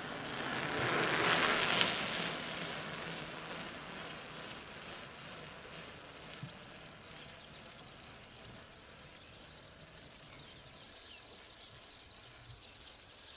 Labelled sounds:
European Serin (Serinus serinus)
- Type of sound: call